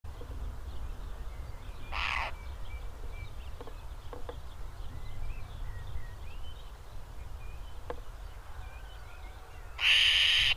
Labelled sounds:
Black-winged Kite (Elanus caeruleus)
- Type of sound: call, flight call
- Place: espartinas, sevilla, andalucía, Spain
- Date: 2017-03-14